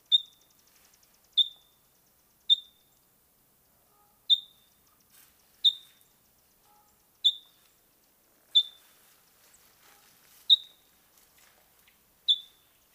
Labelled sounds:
Abert's Towhee (Melozone aberti)
- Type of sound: call